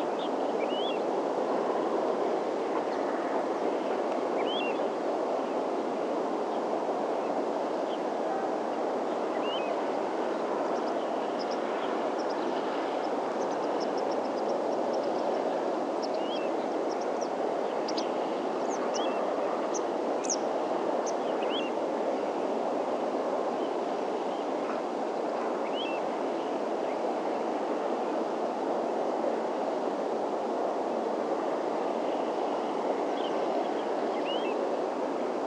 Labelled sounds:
Pacific Golden Plover (Pluvialis fulva)
- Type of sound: nocturnal flight call
- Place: 浙江, China
- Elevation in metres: 5
- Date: 2024-03-10 7:12
- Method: in net